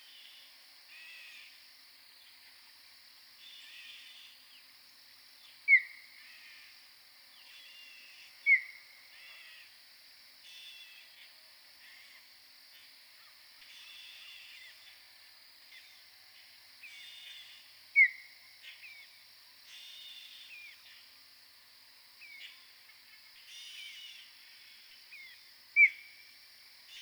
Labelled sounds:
Western Osprey (Pandion haliaetus)
- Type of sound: call